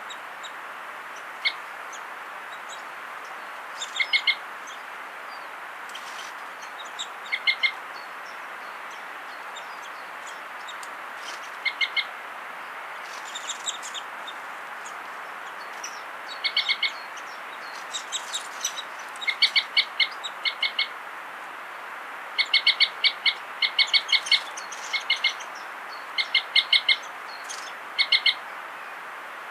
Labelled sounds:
Red Crossbill (Loxia curvirostra)
- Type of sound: flight call